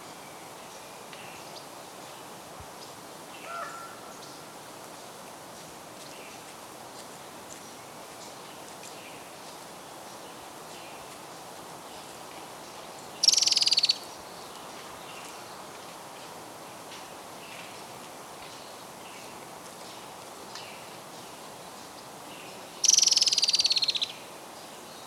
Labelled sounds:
White-striped Woodcreeper (Lepidocolaptes leucogaster)
- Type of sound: song